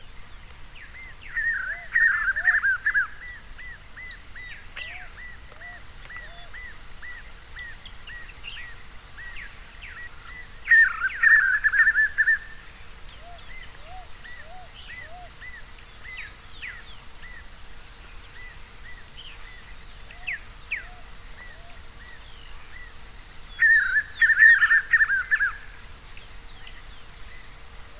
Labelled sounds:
Caatinga Puffbird (Nystalus maculatus)
- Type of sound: song
- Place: Canudos, Bahia, Brazil
- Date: 2004-01-25 16:15
- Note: ID certainty 100%. (Archiv. tape 301 side B track 5 seq. A)